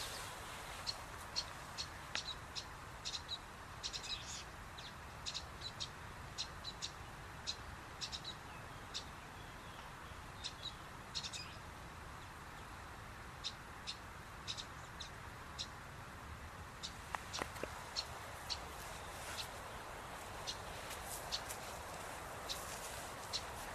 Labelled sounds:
Common Waxbill (Estrilda astrild)
- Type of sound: call